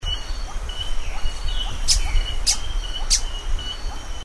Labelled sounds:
Saw-billed Hermit (Ramphodon naevius)
- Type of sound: call
- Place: Serra do Prata, Sambaqui Rd, S of Morretes, e Paraná, Brazil
- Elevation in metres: 15
- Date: 1998-12-15 18:10